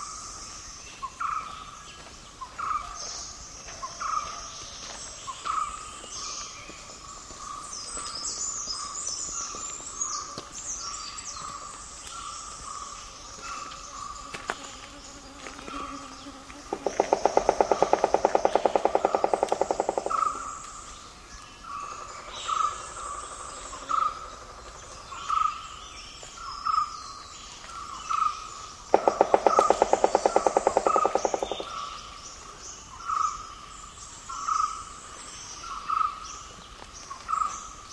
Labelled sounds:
White-bellied Woodpecker (Dryocopus javensis)
- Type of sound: drumming